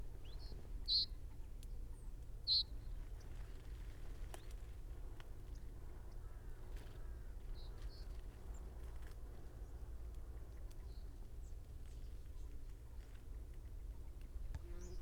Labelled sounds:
Yellowhammer (Emberiza citrinella)
- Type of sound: call
- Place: Ryedale District (near West Lutton), North Yorkshire, England, United Kingdom
- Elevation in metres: 100
- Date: 2016-09-05 06:55